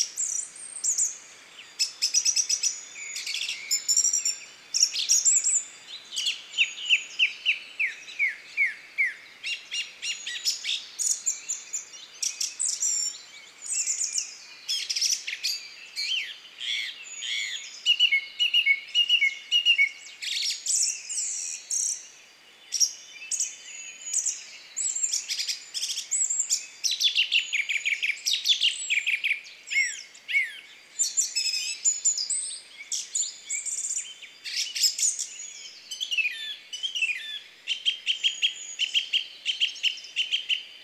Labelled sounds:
Song Thrush (Turdus philomelos)
- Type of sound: song